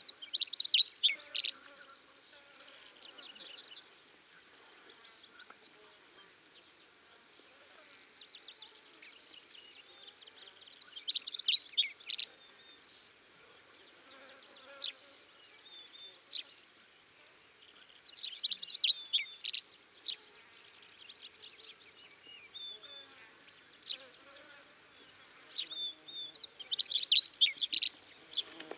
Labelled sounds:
Chestnut-eared Bunting (Emberiza fucata)
- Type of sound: song